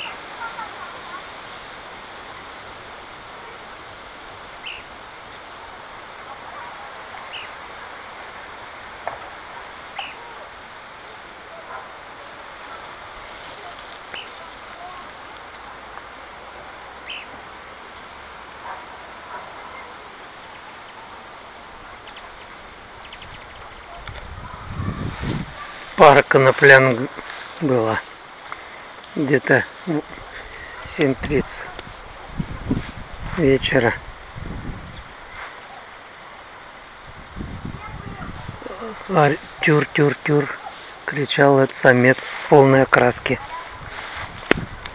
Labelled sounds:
Common Linnet (Linaria cannabina)